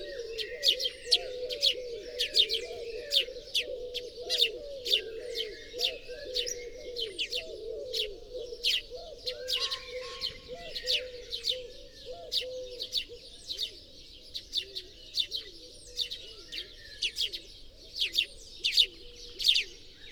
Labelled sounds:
Eurasian Tree Sparrow (Passer montanus)
- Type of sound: call